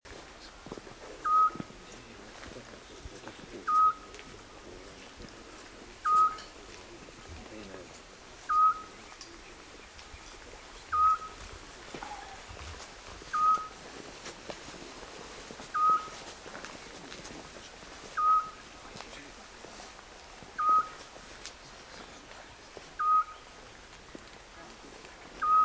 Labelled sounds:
Eurasian Scops Owl (Otus scops)
- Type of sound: song
- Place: Hämeenlinna, Mustila, Finland
- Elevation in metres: 120
- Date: 2011-06-25
- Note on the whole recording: The first European Scops Owl in Finland holding territory in agricultural area (farmland surrounded by forests). Lots of happy people walking and talking in the background